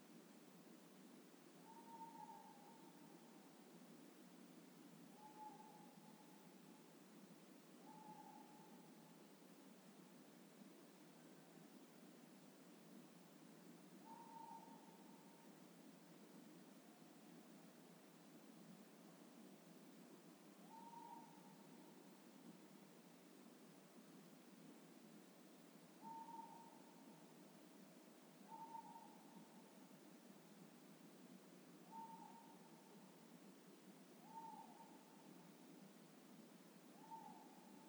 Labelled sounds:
Tawny Owl (Strix aluco)
- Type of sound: song